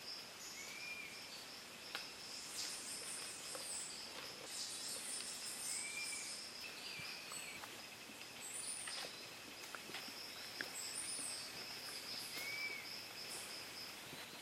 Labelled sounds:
Dusky-capped Flycatcher (Myiarchus tuberculifer)
- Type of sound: call
- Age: adult
- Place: Feliz Natal, Fazenda Bahia, Mato Grosso, Brazil
- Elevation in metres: 360
- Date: 2023-02-22 9:36
- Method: in the hand